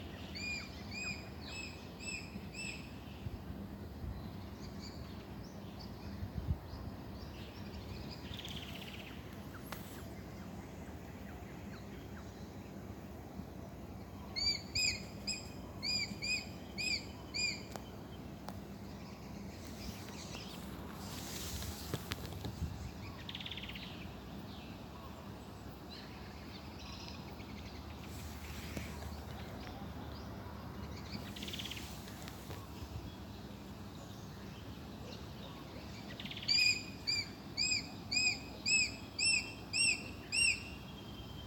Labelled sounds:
Grey Goshawk (Accipiter novaehollandiae)
- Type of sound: call
- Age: adult
- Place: Charles Darwin University, Darwin Municipality, Northern Territory, Australia
- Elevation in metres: 10
- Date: 2021-07-01 08:03
- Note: subadult calling